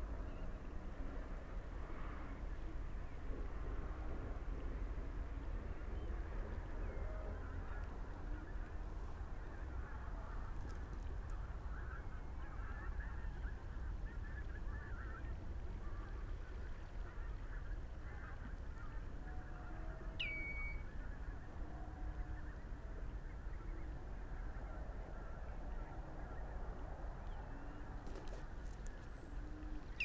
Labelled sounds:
Pink-footed Goose (Anser brachyrhynchus)